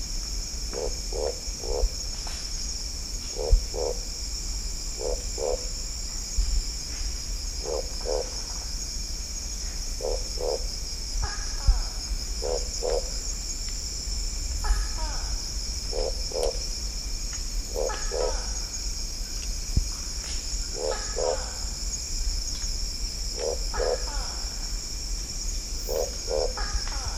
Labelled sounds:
Australian Boobook (Ninox boobook)
- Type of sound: song